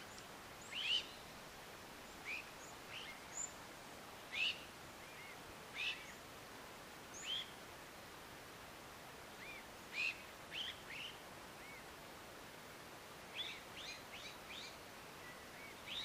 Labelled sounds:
Iberian Magpie (Cyanopica cooki)
- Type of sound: call